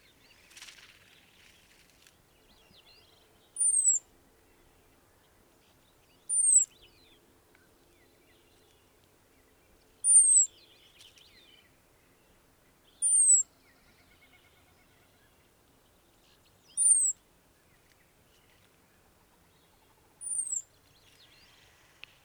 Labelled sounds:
Grey-cheeked Thrush (Catharus minimus)
- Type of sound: call